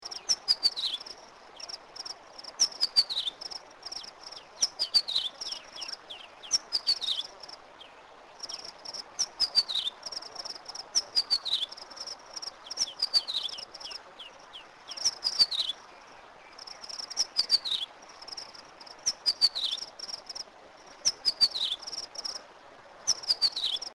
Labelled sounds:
Short-winged Cisticola (Cisticola brachypterus)
- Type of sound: song
- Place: Botanical Gardens, University of Ghana, Accra, Ghana
- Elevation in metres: 70
- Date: 2013-07-02 06:30
- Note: possibly Short-winged Cisticola?